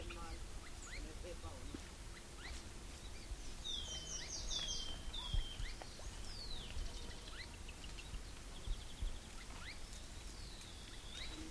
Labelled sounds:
Golden-faced Tyrannulet (Zimmerius chrysops)
- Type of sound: song
- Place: Tena, Laguna de pedro palo, Cundinamarca, Colombia
- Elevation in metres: 2000
- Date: 2005-08-22 9:18
- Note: lejos